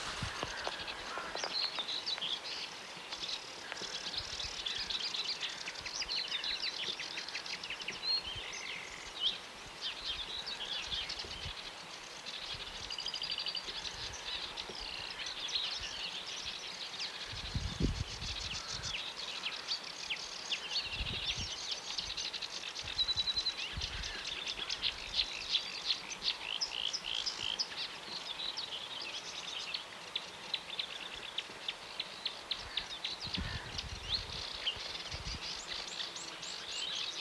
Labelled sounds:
Marsh Warbler (Acrocephalus palustris)
- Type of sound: song
- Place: Strängnäs Municipality, Södermanland County, Sweden
- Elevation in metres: 10
- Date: 2022-05-30 06:50